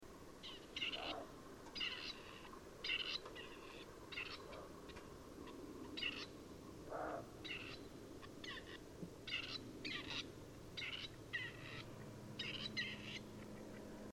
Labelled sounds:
Grey Partridge (Perdix perdix)
- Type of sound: song
- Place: Broddetorp, Västra Götaland County, Sweden
- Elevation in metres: 150
- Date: 2007-04-28 22:30